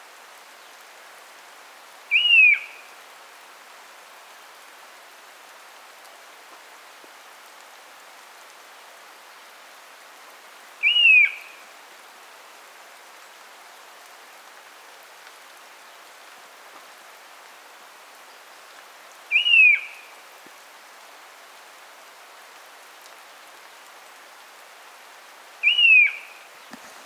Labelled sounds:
Ocellated Tapaculo (Acropternis orthonyx)
- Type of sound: song
- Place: Yangana (Arsenio Castillo), Loja, Loja, Ecuador
- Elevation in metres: 2900
- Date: 2019-11-14 00:00